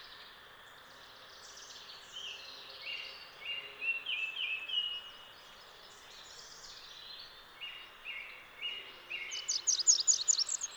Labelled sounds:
Blackburnian Warbler (Setophaga fusca)